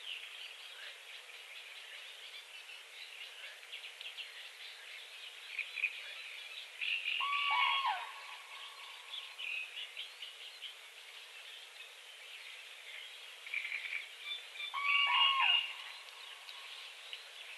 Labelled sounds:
Common Crane (Grus grus)